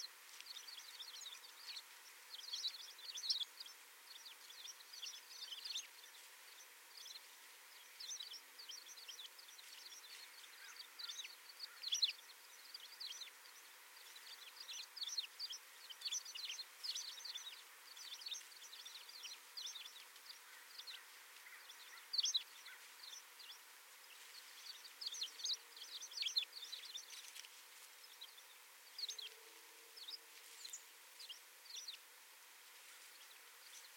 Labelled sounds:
American Tree Sparrow (Spizelloides arborea)